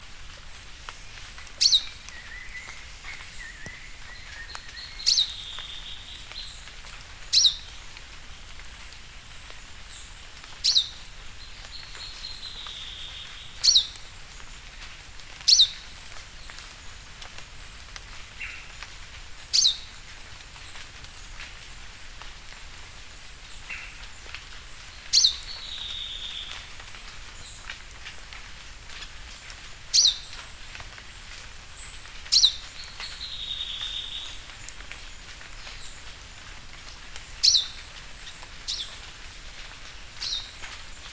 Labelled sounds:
Unicolored Antwren (Myrmotherula unicolor)
- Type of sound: call
- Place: Ubatuba - Folha Seca road, Sao Paulo, Brazil
- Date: 2004-07-23 07:15
- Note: ID certainty 100%. (Archiv. tape 322 side B track 39 seq. A)